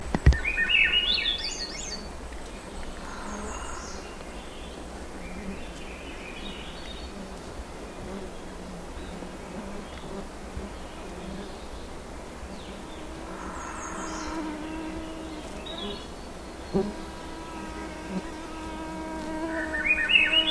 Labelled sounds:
Swainson's Thrush (Catharus ustulatus)
- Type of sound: song
- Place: Jefferson Notch, Coos Co., New Hampshire, United States
- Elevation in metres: 900
- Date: 2017-06-17 19:19
- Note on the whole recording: Recorded late in the day in a boreal forest at the edge of a car park. An unidentified woodpecker is also heard drumming early in the recording. Recorded with a Sony PCM-M10 recorder and a Sennheiser ME67 microphone. Edits to the file: trimmed and normalized to -3 dB